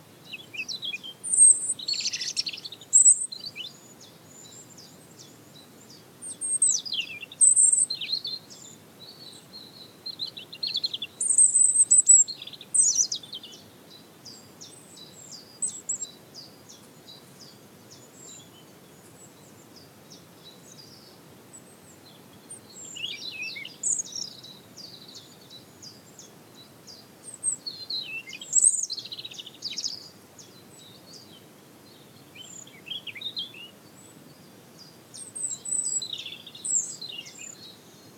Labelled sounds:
European Robin (Erithacus rubecula)